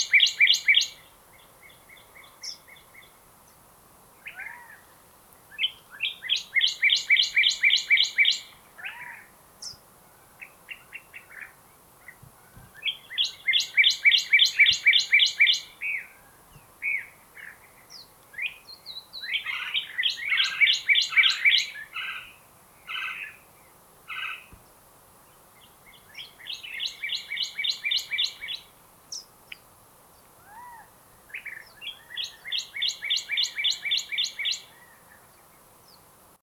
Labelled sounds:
Northern Cardinal (Cardinalis cardinalis)
- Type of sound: song